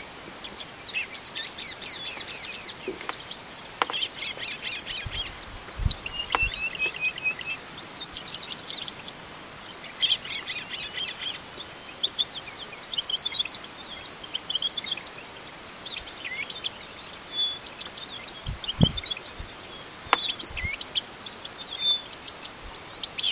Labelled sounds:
Melodious Lark (Mirafra cheniana)
- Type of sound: song